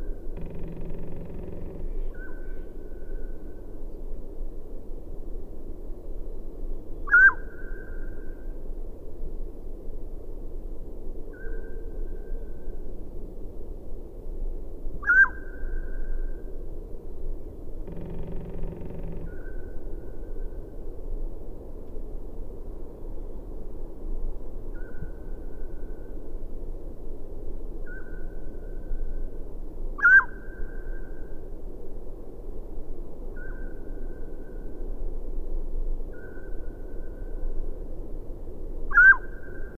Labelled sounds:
Mountain Quail (Oreortyx pictus)
- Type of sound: call